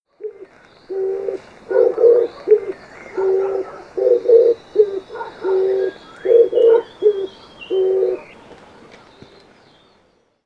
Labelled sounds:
Oriental Turtle Dove (Streptopelia orientalis)
- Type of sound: song
- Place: Tarkeghyang (near Helambu), Bagmati, Central Region, Nepal
- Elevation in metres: 2600
- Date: 2023-03-31 07:30